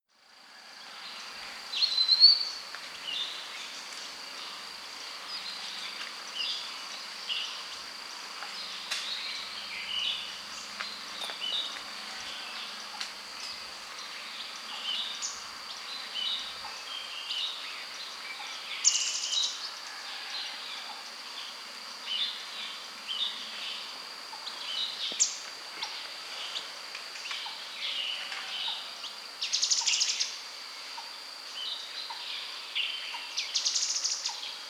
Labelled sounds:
Grey-headed Canary-flycatcher (Culicicapa ceylonensis)
- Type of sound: call, song
- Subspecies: calochrysea
- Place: Phu Chi Dao, Wiang Kaen District, Chiang Rai, Thailand
- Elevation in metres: 1200
- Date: 2023-02-26 13:23
- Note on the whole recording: Two birds in a mixed-species foraging group in the understorey